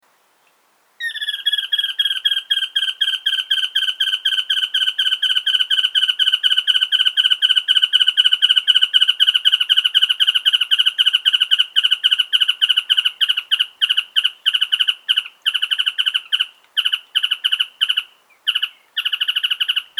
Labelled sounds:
Chusquea Tapaculo (Scytalopus parkeri)
- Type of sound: song
- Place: Cerro Toledo, Podocarpus NP, Loja, Ecuador
- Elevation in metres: 3100
- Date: 2018-03-29